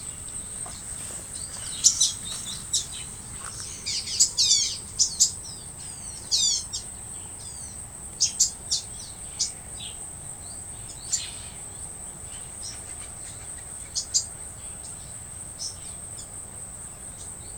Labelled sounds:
Black-rumped Waxbill (Estrilda troglodytes)
- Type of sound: call, song
- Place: University Campus, Maiduguri, Borno, Nigeria
- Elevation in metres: 340
- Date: 2021-07-02 18:00